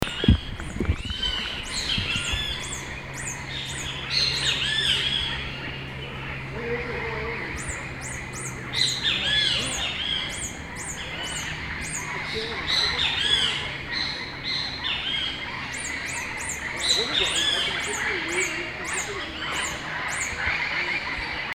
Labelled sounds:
Plain-bellied Emerald (Chrysuronia leucogaster)
- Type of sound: song
- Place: RPPN Estação Veracel, Porto Seguro-BA, Bahia, Brazil
- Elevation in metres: 80
- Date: 2022-06-29 07:00